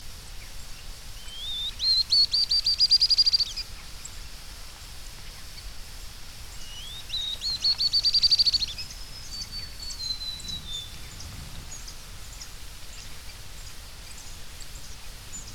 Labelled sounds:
Itatiaia Spinetail (Asthenes moreirae)
- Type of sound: ID certainty 100%. (Archiv. tape 328 side B track 11 seq. A)